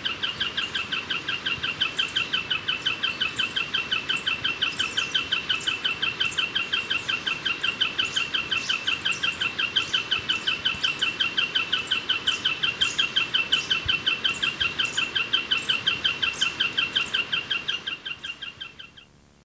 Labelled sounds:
El Oro Tapaculo (Scytalopus robbinsi)
- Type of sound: male fast song